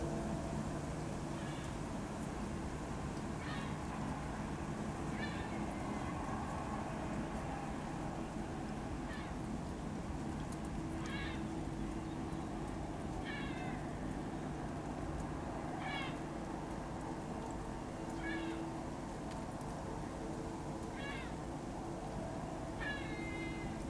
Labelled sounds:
Lesser Black-backed Gull (Larus fuscus)
- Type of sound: nocturnal flight call
- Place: Jarrow, County Durham, Great Britain, United Kingdom
- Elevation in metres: 30
- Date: 2022-05-16 02:45